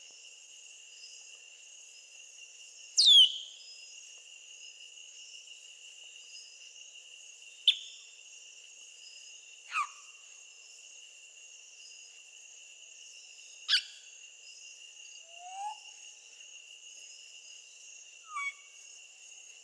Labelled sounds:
Grey Parrot (Psittacus erithacus)
- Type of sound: song
- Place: Bomassa research camp. WCS headquarters for Nouabalé-Ndoki National Park, Congo (Brazzaville)
- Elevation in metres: 360
- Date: 1994-05-12 17:35